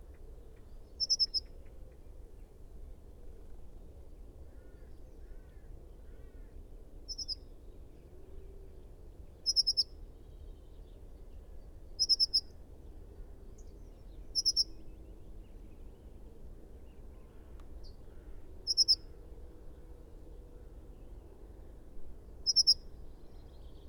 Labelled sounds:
Dunnock (Prunella modularis)
- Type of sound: call